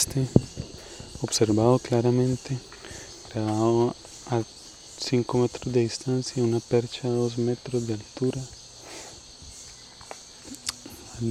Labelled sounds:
Long-billed Hermit (Phaethornis longirostris)
- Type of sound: song